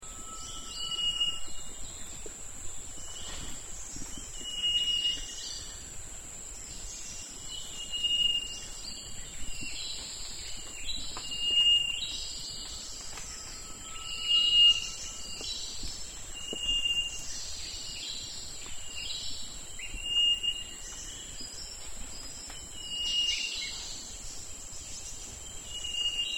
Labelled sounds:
Rufous-winged Philentoma (Philentoma pyrhoptera)
- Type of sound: call, song
- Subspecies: pyrhoptera
- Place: Rainforest Discovery Centre, Sandakan, Sabah, Malaysia
- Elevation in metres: 50
- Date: 2016-01-29 09:30
- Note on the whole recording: the bird called in the jungle in the RDC but not seen